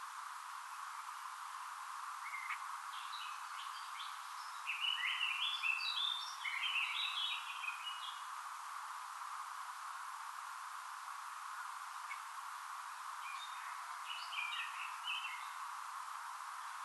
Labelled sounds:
Eurasian Blackcap (Sylvia atricapilla)
- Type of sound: song